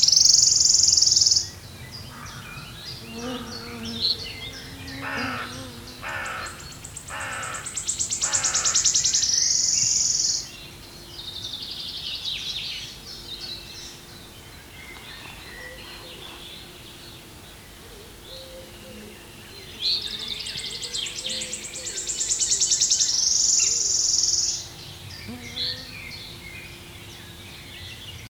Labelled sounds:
Wood Warbler (Phylloscopus sibilatrix)
- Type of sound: song